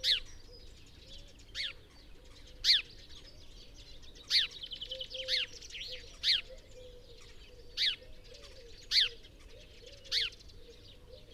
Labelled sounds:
Eurasian Tree Sparrow (Passer montanus)
- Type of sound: call